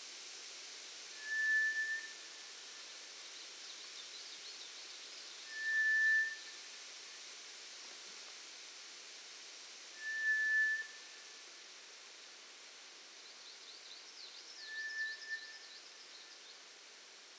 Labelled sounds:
White's Thrush (Zoothera aurea)
- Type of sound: song